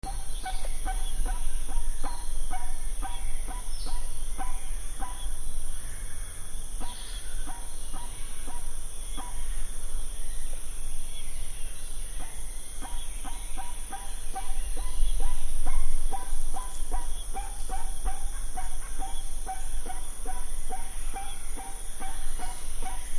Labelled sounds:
Crested Guan (Penelope purpurascens)
- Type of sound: song
- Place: Uxpanapa road km 41, Veracruz, Mexico
- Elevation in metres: 150
- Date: 2007-06-10 19:00
- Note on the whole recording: calls made at rest